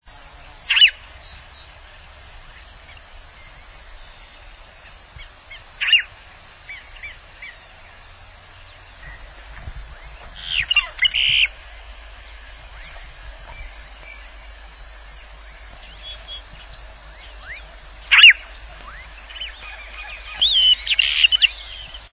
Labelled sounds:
Yellow-rumped Marshbird (Pseudoleistes guirahuro)
- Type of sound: call
- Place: San Miguel Potrero Departamento de Itapúa, Paraguay
- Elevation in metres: 280
- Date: 2001-11-22 19:00
- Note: Calls of perched bird of unknown sex